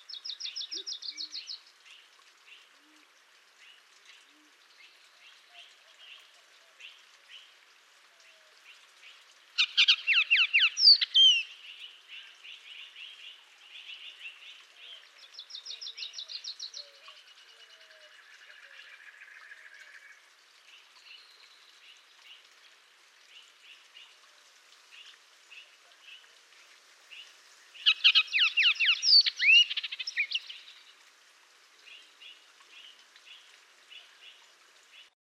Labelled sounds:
Bullock's Oriole (Icterus bullockii)
- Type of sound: song